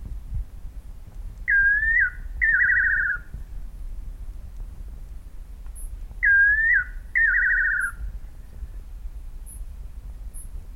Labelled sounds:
Black-shouldered Nightjar (Caprimulgus nigriscapularis)
- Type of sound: song